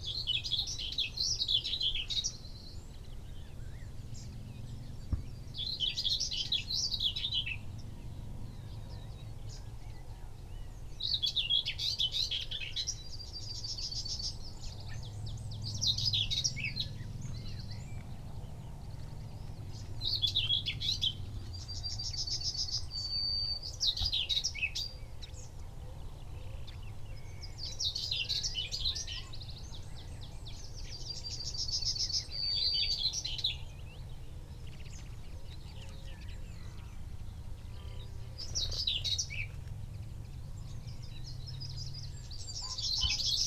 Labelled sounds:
Common Chiffchaff (Phylloscopus collybita)